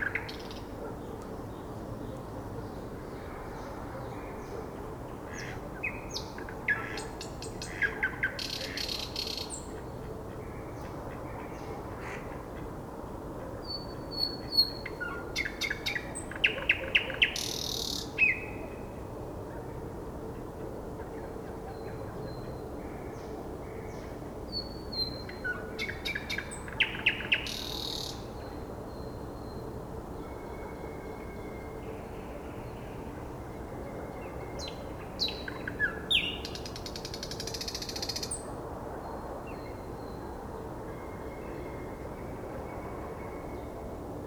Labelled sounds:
Thrush Nightingale (Luscinia luscinia)
- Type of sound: song